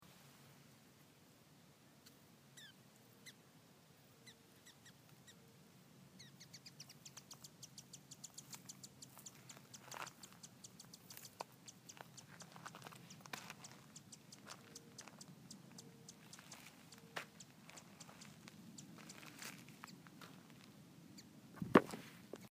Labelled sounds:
Rufous-crowned Sparrow (Aimophila ruficeps)
- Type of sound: call, song
- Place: Poway, San Diego County, California, United States
- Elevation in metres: 280
- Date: 2016-07-12 19:48
- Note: Seen near the end of the hike calling up near the top of the hill